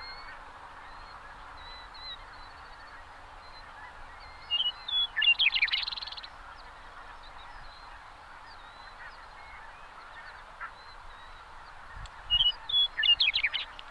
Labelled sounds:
Western Meadowlark (Sturnella neglecta)
- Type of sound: song